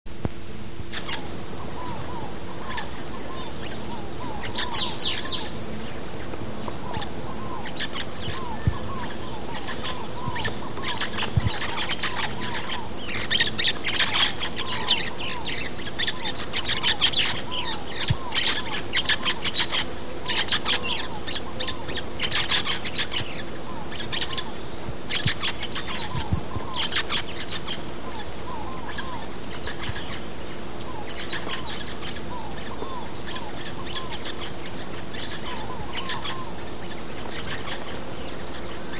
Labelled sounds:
Scaly-headed Parrot (Pionus maximiliani)
- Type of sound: song
- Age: adult
- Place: Araçuaí, Minas Gerais, Brazil
- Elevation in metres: 380
- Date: 2003-04-19 07:00
- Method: field recording, in the hand